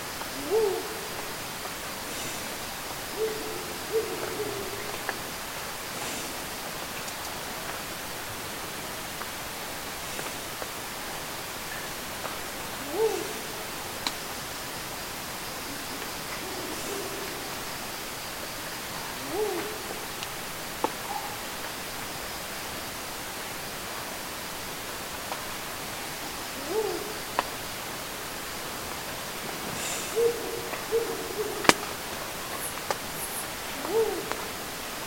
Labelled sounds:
African Wood Owl (Strix woodfordii)
- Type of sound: call